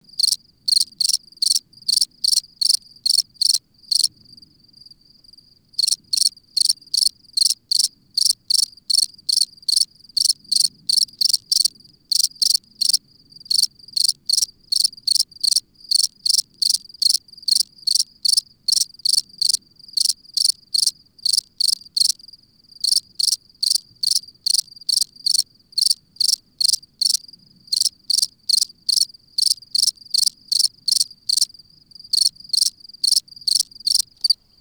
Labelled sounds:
Field Cricket (Gryllus campestris)
- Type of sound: calling song
- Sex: male
- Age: adult
- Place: De Stulp, Netherlands
- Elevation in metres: 10
- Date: 1993-05-25
- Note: ind.5, klankloos, 15°C